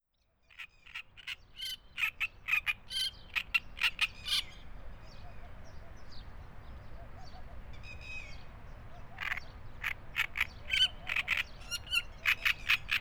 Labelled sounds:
Great Reed Warbler (Acrocephalus arundinaceus)
- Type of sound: song
- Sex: male
- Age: adult
- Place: Mushreef Palace Gardens, United Arab Emirates
- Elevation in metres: 0
- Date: 2023-05-27 09:30
- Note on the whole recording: Bird present for at least a week, singing strongly in same one or two Ghaf trees in Front Wood. Allowed very close approach whilst singing from inside dense thicket. Also Red-wattled Lapwing with chicks nearby. This species is a very scarce May migrant to the UAE but May 2023 saw much larger numbers than usual, with up to four at this site for much of the second half of month. Same bird as featured in XC804591